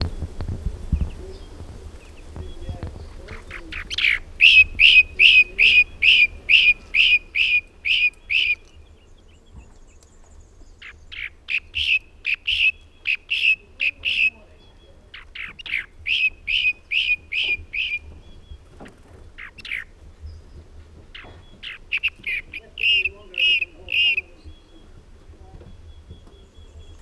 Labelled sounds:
Black-chinned Honeyeater (Melithreptus gularis)
- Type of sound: song
- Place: Little Desert Lodge, Victoria, Australia
- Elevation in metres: 160
- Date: 2024-04-03 16:30